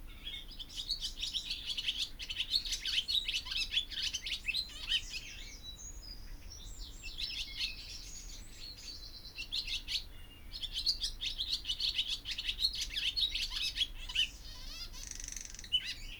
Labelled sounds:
Barn Swallow (Hirundo rustica)
- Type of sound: song